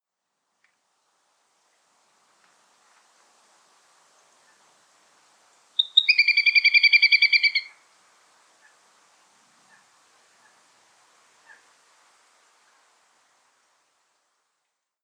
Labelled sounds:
Little Grebe (Tachybaptus ruficollis)
- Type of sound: call, nocturnal flight call
- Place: Arnhem, Arnhem, Gelderland, Netherlands
- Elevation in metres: 10
- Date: 2019-02-26 21:56